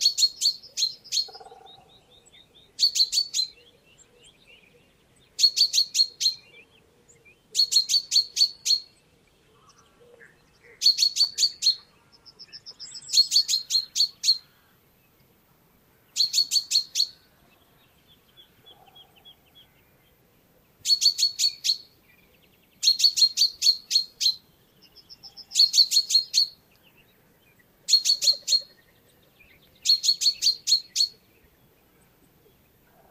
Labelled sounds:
Common Chaffinch (Fringilla coelebs)
- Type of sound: call